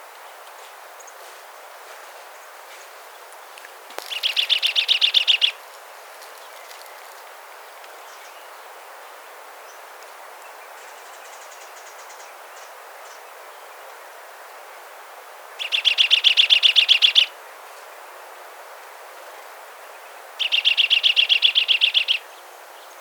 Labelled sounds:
Bridled Titmouse (Baeolophus wollweberi)
- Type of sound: song